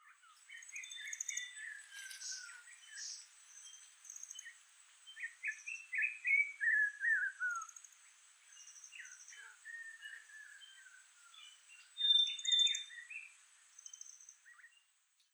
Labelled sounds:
Green Hylia (Hylia prasina)
- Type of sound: song
- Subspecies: prasina
- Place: Forêt classée, Oussouye, Casamance, Senegal
- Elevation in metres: 20
- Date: 2019-07-04 17:00
- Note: First a distant bird singing followed by two calls, then one nearby. Grey-headed Bristlebill prominently singing in foreground